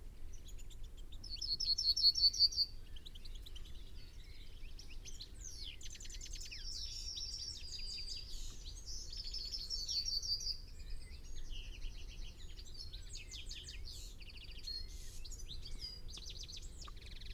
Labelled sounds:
European Goldfinch (Carduelis carduelis)